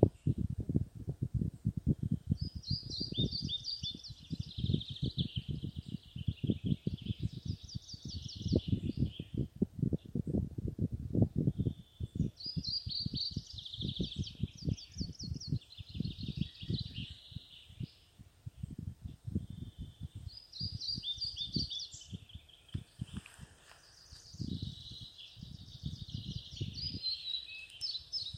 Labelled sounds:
European Pied Flycatcher (Ficedula hypoleuca)
- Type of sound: song